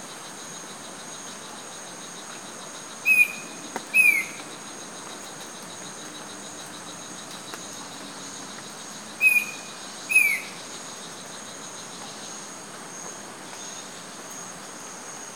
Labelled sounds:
Chestnut-backed Antbird (Poliocrania exsul)
- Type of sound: song